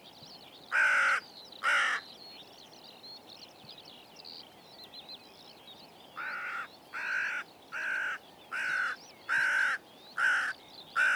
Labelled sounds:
Hooded Crow (Corvus cornix)
- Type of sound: alarm call